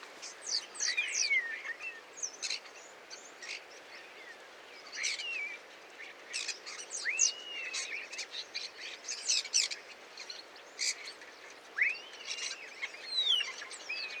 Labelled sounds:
Common Starling (Sturnus vulgaris)
- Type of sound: local mimicry, mimicry/imitation, song
- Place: Île-de-Sein, Finistère, Bretagne, France
- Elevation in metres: 0
- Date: 2020-09-08 08:00